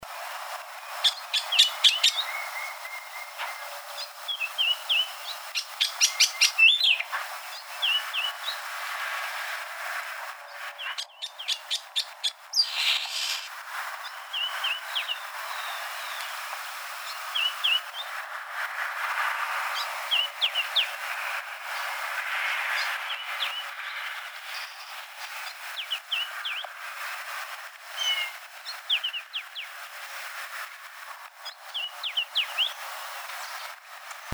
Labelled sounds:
Mocking Cliff Chat (Thamnolaea cinnamomeiventris)
- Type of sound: call
- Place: Babati, Arusha, Tanzania
- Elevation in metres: 1500
- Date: 2011-11-19 10:17